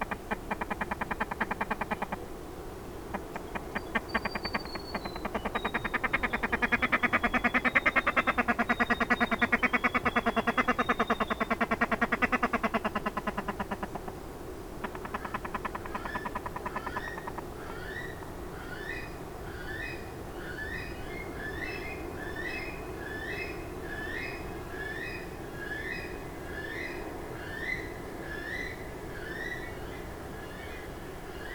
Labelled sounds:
Westland Petrel (Procellaria westlandica)
- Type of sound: song